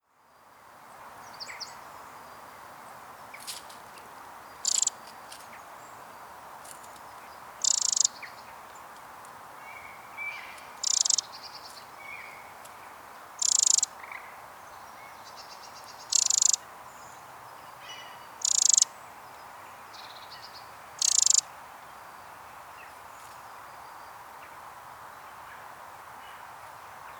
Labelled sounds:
Eurasian Wren (Troglodytes troglodytes)
- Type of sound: call, song
- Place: Coombe Country park, Coventry, Warwickshire, England, United Kingdom
- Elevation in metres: 80
- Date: 2021-03-17 15:15